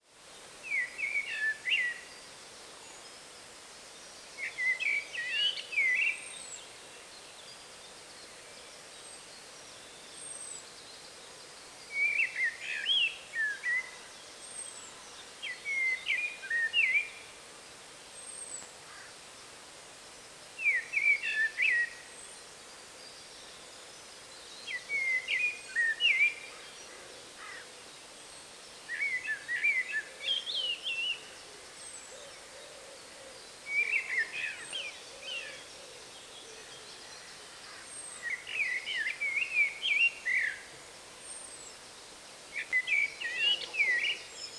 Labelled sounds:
Common Blackbird (Turdus merula)
- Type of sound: song
- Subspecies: merula
- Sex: male
- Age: adult
- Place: Great Britain (near Bawsey), Norfolk, England, United Kingdom
- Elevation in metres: 10
- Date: 2020-06-26 06:30